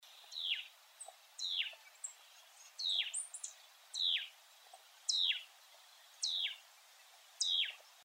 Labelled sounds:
Tufted Titmouse (Baeolophus bicolor)
- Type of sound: call
- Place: Stony Creek Metropark, Macomb County, Michigan, United States
- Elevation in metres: 240
- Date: 2016-03-19 13:00